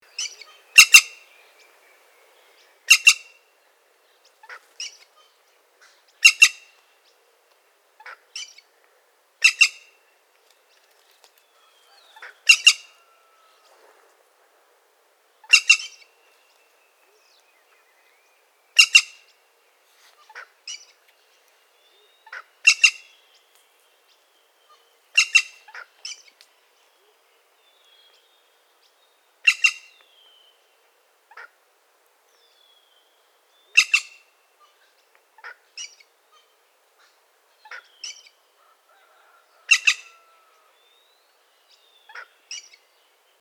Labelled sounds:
White-tailed Jay (Cyanocorax mystacalis)
- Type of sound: call
- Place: Jorupe reserve, east of Macará, Loja, Ecuador
- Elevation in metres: 600
- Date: 2007-12-17 06:00